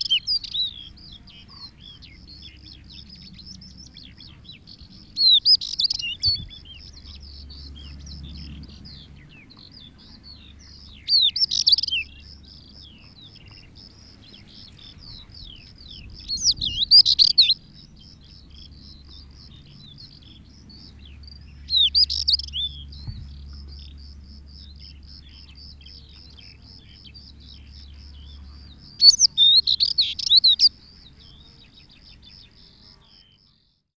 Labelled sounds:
Spectacled Warbler (Curruca conspicillata)
- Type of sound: song